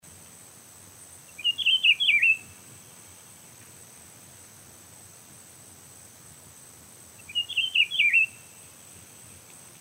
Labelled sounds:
Rufous-browed Peppershrike (Cyclarhis gujanensis)
- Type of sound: song
- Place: Ferreira Gomes, Amapá, Brazil
- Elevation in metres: 70
- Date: 2017-06-24 17:00